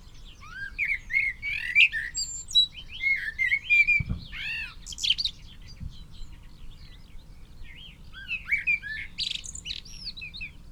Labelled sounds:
Common Blackbird (Turdus merula)